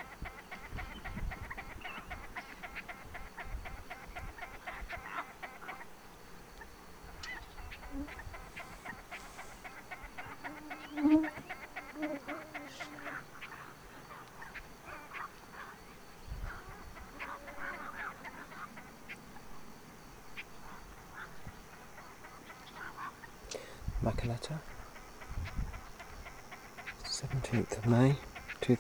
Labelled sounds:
African Snipe (Gallinago nigripennis)
- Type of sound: call